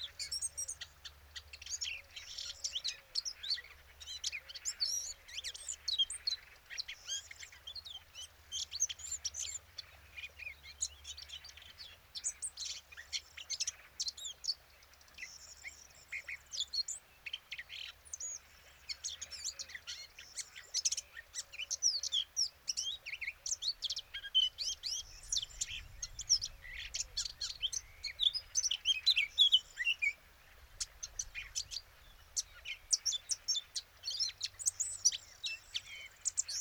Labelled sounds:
Eurasian Blackcap (Sylvia atricapilla)
- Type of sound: song